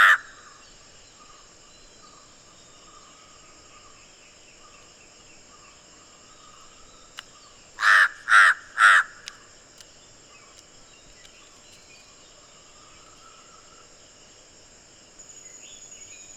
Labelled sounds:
Large-billed Crow (Corvus macrorhynchos)
- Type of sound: call